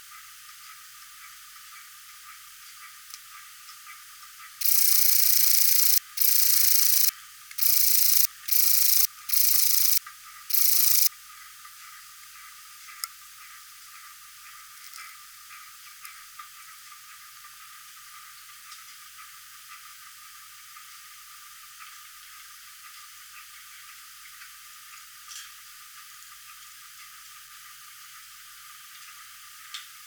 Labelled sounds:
Gavrogo Bush-cricket (Rhacocleis crypta)
- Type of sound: calling song
- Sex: male
- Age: adult
- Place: Arta, Mt. Gavrogo (21° 15' E, 39° 13' N), elev. 1600-1800 m, coll. K.-G. Heller, M. Heller, M. Volleth, location: loc_HEL03022, Greece
- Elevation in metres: 1600
- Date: 2003-08-18 00:30
- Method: studio recording
- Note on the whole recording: original filename: PTCR0301.wav, oder CH6175; in großem Droso-Plastikröhrchen